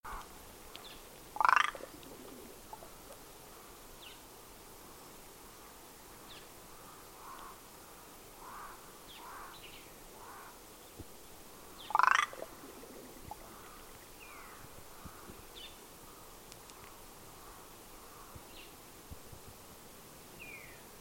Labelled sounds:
Cape Crow (Corvus capensis)
- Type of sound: call
- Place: Barkly East (near Rhodes), Drakensberg District, Eastern Cape, South Africa
- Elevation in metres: 1800
- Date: 2016-03-21 05:30
- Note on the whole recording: The gurgling sound made by the Cape Crow from a tall tree during the dawn chorus